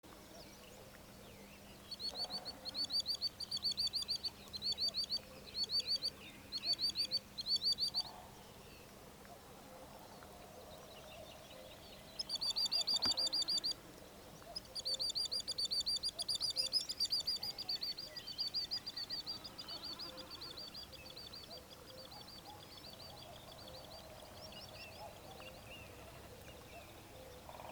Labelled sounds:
Common Sandpiper (Actitis hypoleucos)
- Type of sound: song
- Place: Petropavlovo, Kilemarskiy Rayon, Respublika Mariy El, Russian Federation
- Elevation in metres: 90
- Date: 2019-05-05 06:30